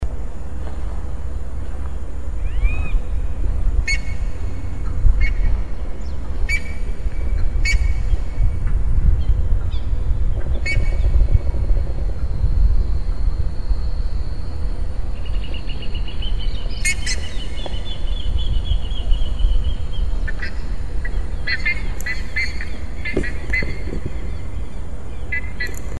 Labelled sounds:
Buff-necked Ibis (Theristicus caudatus)
- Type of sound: call
- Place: Km 290 road PR 150 Castro - Parana, Brazil
- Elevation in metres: 880
- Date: 2007-02-03 14:52